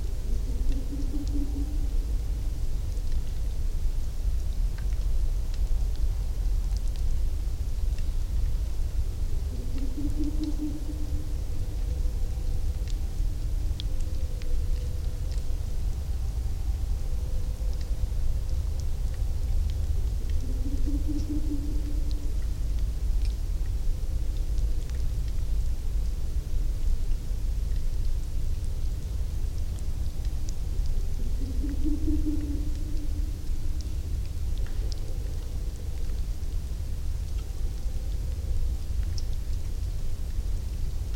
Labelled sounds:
Ural Owl (Strix uralensis)
- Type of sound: song